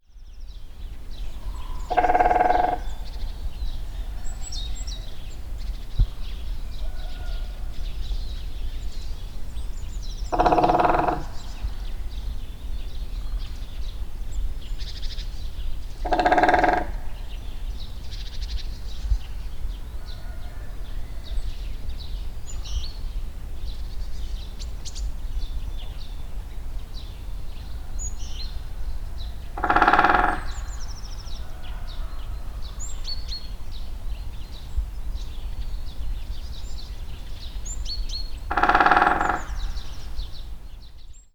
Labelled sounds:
Great Spotted Woodpecker (Dendrocopos major)
- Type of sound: drumming
- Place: Gmina Kobiór (near Kobiór), pszczyński, śląskie, Poland
- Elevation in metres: 260
- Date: 2019-02-24 07:00
- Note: The edge of mixed forest, ZOOM H1